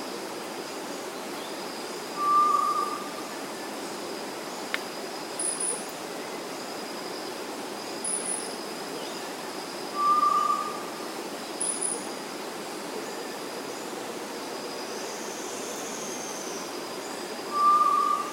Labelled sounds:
Grey Tinamou (Tinamus tao)
- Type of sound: song